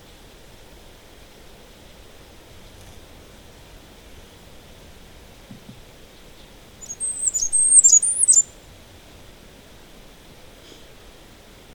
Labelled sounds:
Blackburnian Warbler (Setophaga fusca)
- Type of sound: song